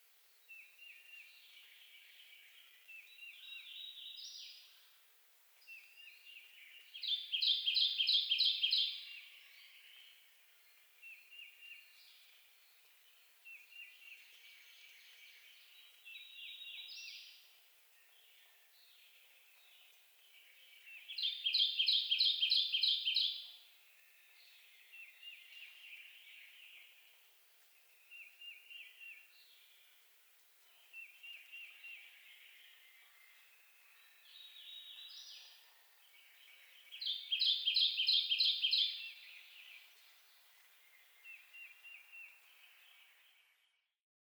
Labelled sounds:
Kentucky Warbler (Geothlypis formosa)
- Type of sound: song